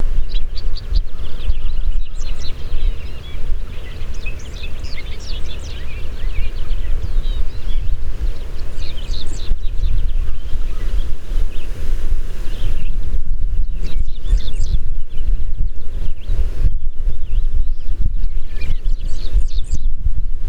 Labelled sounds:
Dickcissel (Spiza americana)
- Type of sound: song
- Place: Stonington Peninsula, Bay de Noc Township (near Rapid River), Delta County, Michigan, United States
- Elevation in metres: 190
- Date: 2022-07-08 08:00
- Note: Unmodified recording made while standing on dirt road facing a meadow. There were some young trees planted in the meadow along the border of the road